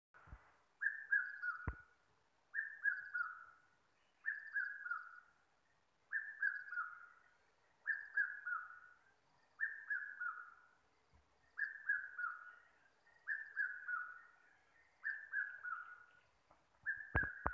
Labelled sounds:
Red-chested Cuckoo (Cuculus solitarius)
- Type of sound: song
- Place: Rubondo island NP, Tanzania
- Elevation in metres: 1117
- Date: 2019-10-12 06:59